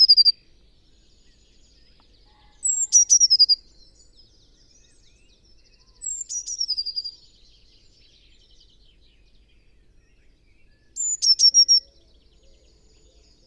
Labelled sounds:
Eurasian Blue Tit (Cyanistes caeruleus)
- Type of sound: call
- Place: Ryedale District (near Helperthorpe), North Yorkshire, England, United Kingdom
- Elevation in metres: 80
- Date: 2017-04-26 05:21